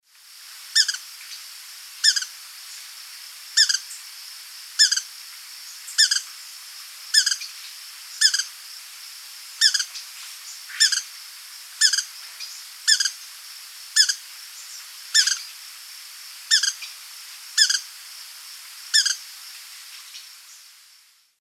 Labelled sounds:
Brazilian Ruby (Clytolaema rubricauda)
- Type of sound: song
- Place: PN Itatiaia-Hotel Simon, Rio de Janeiro, Brazil
- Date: 2004-02-25